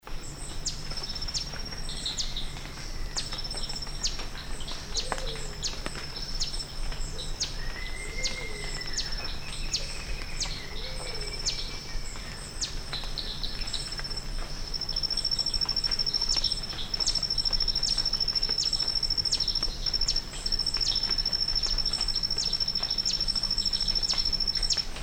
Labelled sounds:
Green Honeycreeper (Chlorophanes spiza)
- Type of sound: call
- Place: Ubatuba, SP. Folha Seca, Brazil
- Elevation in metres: 10
- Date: 1998-12-05 07:30
- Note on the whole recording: Edge of humid forest - female-plumaged bird